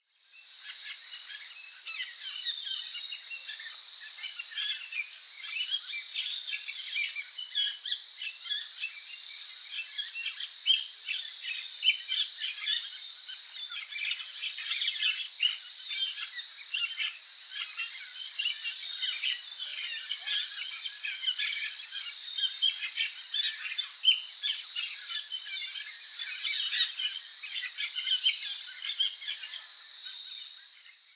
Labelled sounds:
Black Bulbul (Hypsipetes leucocephalus)
- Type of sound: call
- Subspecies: psaroides
- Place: Nagarkot (south), Kavrepalanchok District, Bagmati Province, Nepal
- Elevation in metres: 2100
- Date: 2023-10-10 14:45
- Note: Fairly large group, calling while feeding in forest